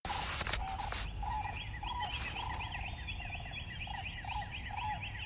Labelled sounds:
Sandhill Crane (Antigone canadensis)
- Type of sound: call
- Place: Hillman Marsh Conservation Area (near Leamington), Essex County, Ontario, Canada
- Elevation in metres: 180
- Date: 2020-04-27 06:59